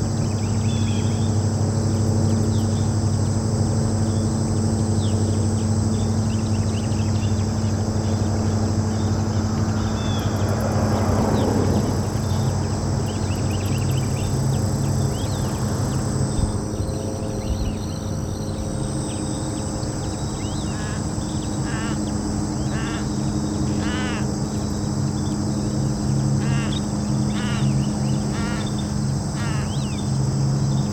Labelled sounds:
Tricolored Heron (Egretta tricolor)
- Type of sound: call
- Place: Murrells Inlet, Georgetown County, South Carolina, United States
- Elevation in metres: 0
- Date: 2023-08-01 07:00